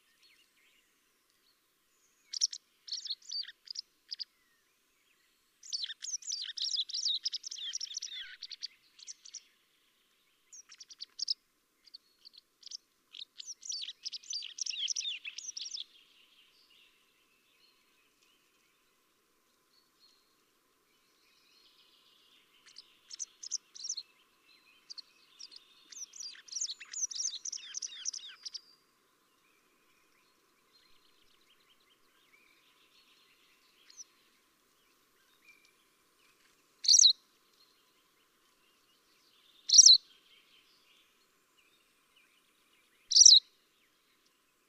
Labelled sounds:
White Wagtail (Motacilla alba)